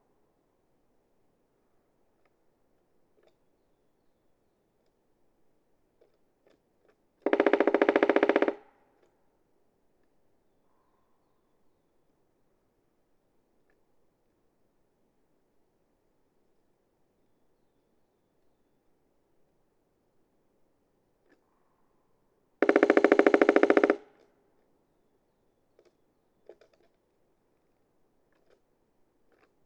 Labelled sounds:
Eurasian Three-toed Woodpecker (Picoides tridactylus)
- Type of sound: drumming